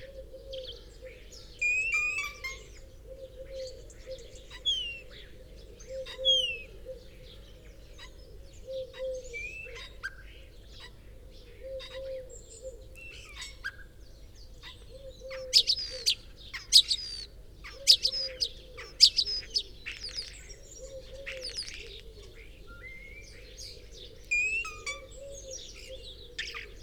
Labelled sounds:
Common Starling (Sturnus vulgaris)